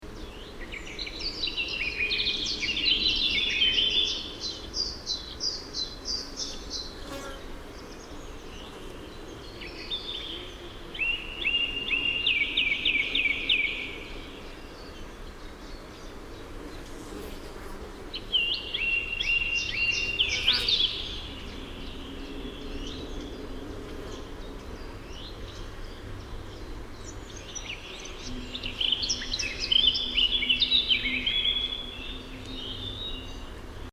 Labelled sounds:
Eurasian Blackcap (Sylvia atricapilla)
- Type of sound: song
- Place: Munich (near Neuried), Upper Bavaria, Bavaria, Germany
- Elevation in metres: 550
- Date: 2013-07-20 11:00
- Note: blackcap mimicking songthrush